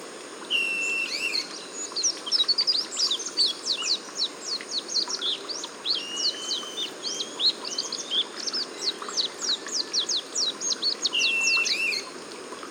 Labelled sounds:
Lowland White-eye (Zosterops meyeni)
- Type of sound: song
- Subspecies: batanis
- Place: Orchid Island, Taiwan
- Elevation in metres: 40
- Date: 2020-04-18 06:30